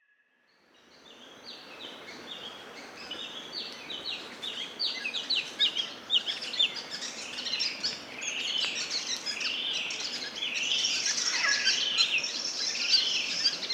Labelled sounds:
Fairy Gerygone (Gerygone palpebrosa)
- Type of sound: call, song
- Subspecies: personata
- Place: Twin Bridges (near Rossville), Cook Shire, Queensland, Australia
- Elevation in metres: 200
- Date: 2018-09-05 08:30
- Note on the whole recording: Song and chattering